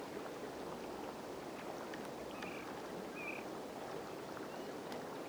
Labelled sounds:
Horned Grebe (Podiceps auritus)
- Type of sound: nocturnal flight call
- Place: Ögiy, Ulziit, Arkhangai, Mongolia
- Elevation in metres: 1300
- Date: 2022-09-09 06:00